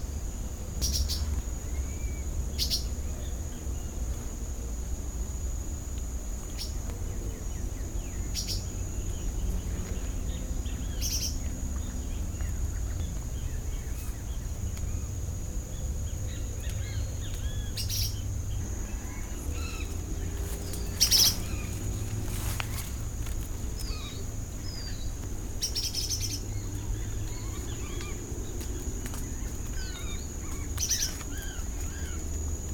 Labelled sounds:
Violaceous Euphonia (Euphonia violacea)
- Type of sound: call